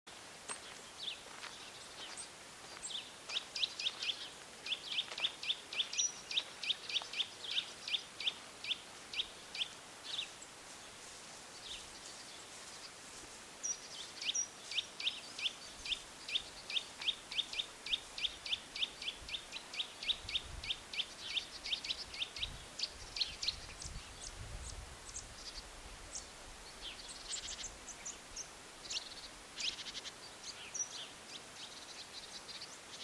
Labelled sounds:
Eurasian Nuthatch (Sitta europaea)
- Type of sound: call
- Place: área recreativa del real de la jara, sevilla, andalucía, Spain
- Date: 2015-06-15